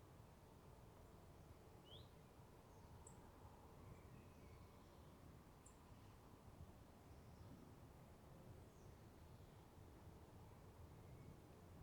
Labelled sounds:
Common Chiffchaff (Phylloscopus collybita)